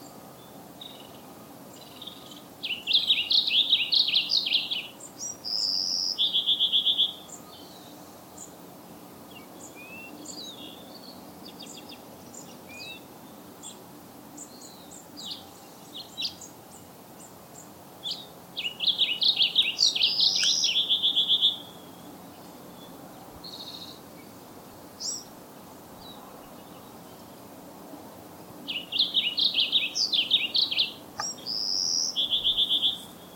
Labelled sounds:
Blue Grosbeak (Passerina caerulea)
- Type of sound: song
- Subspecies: salicaria
- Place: Cache Creek Settling Basin, Yolo County, CA, United States
- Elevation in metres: 10
- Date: 2019-07-28 07:00
- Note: brown individual with no blue whatsoever; first year male?